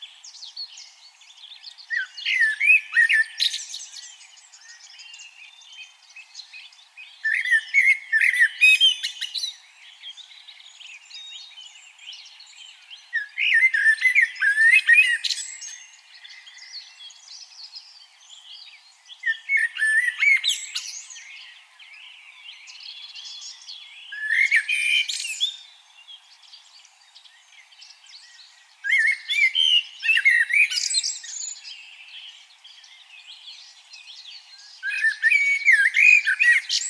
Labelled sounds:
Common Blackbird (Turdus merula)
- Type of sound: song